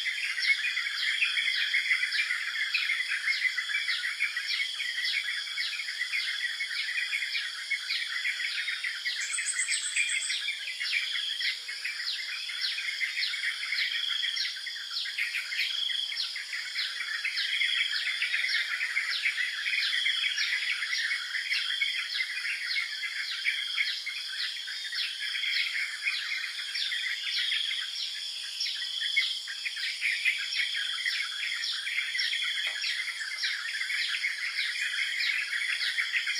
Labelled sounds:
Yellow-vented Bulbul (Pycnonotus goiavier)
- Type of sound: song